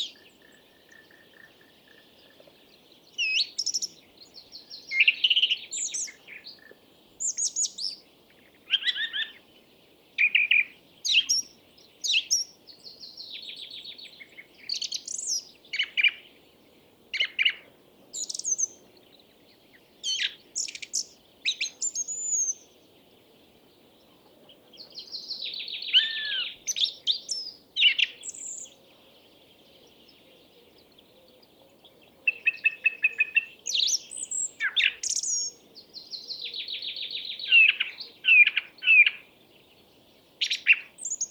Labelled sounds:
Song Thrush (Turdus philomelos)
- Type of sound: song